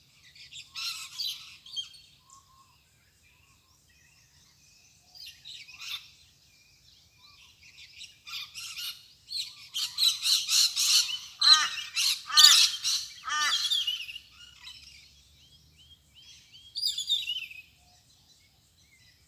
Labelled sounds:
Red-collared Lorikeet (Trichoglossus rubritorquis)
- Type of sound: flight call
- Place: Muirhead, City of Darwin, Northern Territory, Australia
- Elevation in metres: 20
- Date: 2021-12-04 07:38